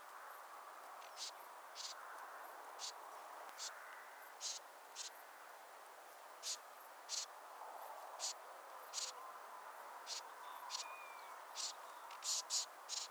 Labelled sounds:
Sedge Warbler (Acrocephalus schoenobaenus)